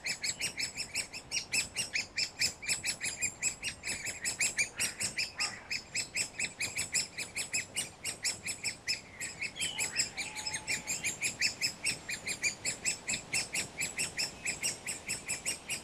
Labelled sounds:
Great Spotted Woodpecker (Dendrocopos major)